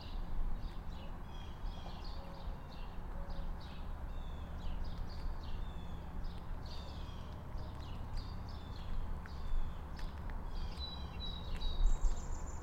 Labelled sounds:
Song Sparrow (Melospiza melodia)
- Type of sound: song